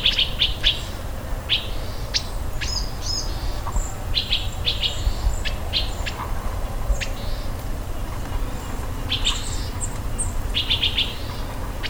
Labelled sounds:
Bewick's Wren (Thryomanes bewickii)
- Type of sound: call